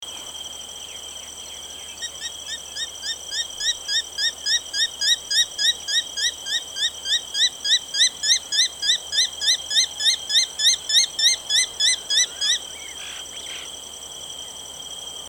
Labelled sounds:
Pied Goshawk (Accipiter albogularis)
- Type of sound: song
- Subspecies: woodfordi
- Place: Betikama, Honiara, Capital Territory, Solomon Islands
- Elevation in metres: 10
- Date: 2015-10-01 06:50